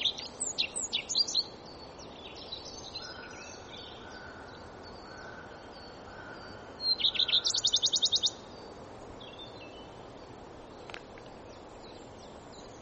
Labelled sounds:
Common Redstart (Phoenicurus phoenicurus)
- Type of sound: song